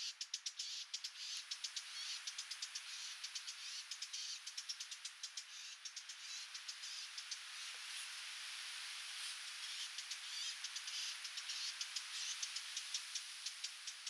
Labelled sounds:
Eurasian Blackcap (Sylvia atricapilla)